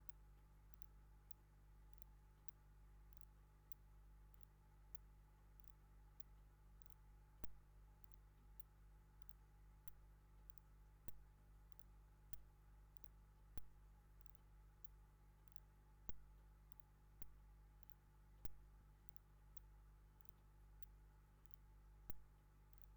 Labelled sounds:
Brunner's Plump Bush-cricket (Isophya brunneri)
- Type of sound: calling song
- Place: Crimea, Chetyrdag, Ukraine
- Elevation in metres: 1250
- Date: 2010-07-26 23:30